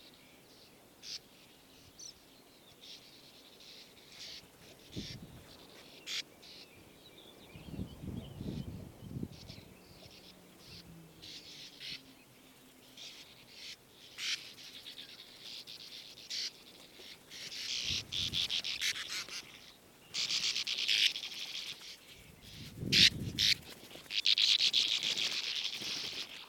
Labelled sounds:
Sand Martin (Riparia riparia)